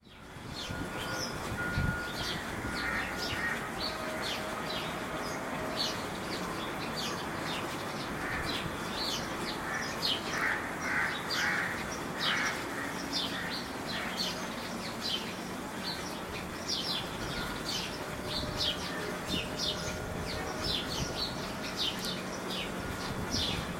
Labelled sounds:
House Sparrow (Passer domesticus)
- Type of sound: call
- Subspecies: biblicus
- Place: Qism Ras Ghareb, Red Sea Governorate, Egypt
- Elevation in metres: 20
- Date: 2017-04-28 16:00